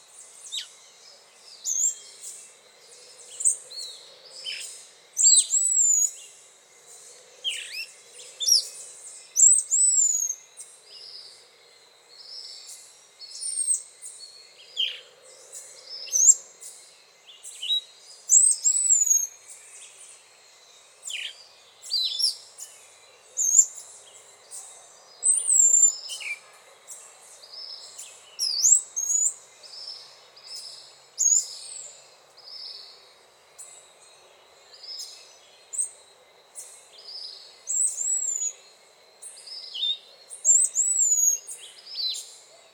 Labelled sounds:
Scaly-breasted Thrasher (Allenia fusca)